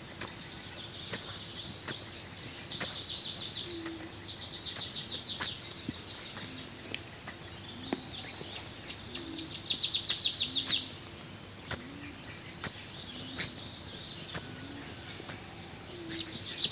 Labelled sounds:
Piura Hemispingus (Sphenopsis piurae)
- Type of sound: dawn song